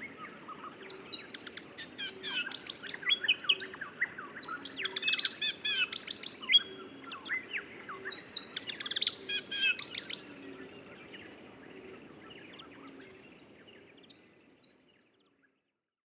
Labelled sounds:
Striated Fieldwren (Calamanthus fuliginosus)
- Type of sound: song